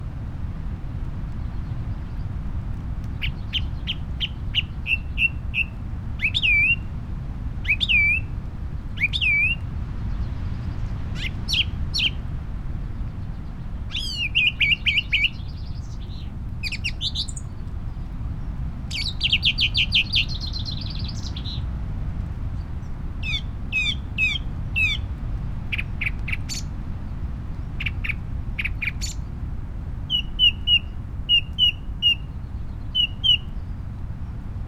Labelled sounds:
Song Thrush (Turdus philomelos)
- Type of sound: song
- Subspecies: clarkei
- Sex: male
- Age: adult
- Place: Ryedale District (near West Lutton), North Yorkshire, England, United Kingdom
- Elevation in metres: 90
- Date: 2023-03-31 08:28
- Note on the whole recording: Song thrush song ... time edited unattended extended recording ... background noise ... wind and rain